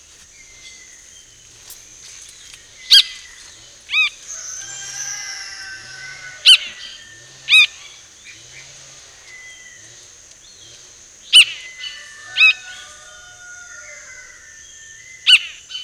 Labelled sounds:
Plain-crowned Spinetail (Synallaxis gujanensis)
- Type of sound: song